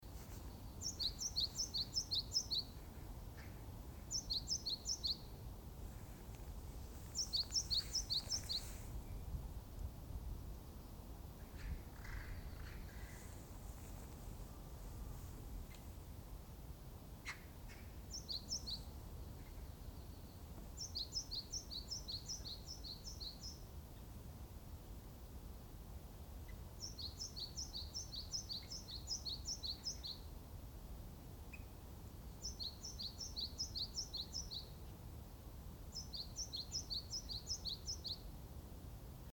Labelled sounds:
Japanese Tit (Parus minor)
- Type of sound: song
- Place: Olympic Park, Beijing, China
- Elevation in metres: 40
- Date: 2022-01-18 10:00